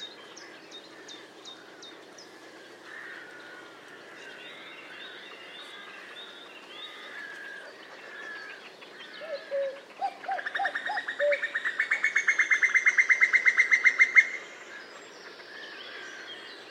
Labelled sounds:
Common Cuckoo (Cuculus canorus)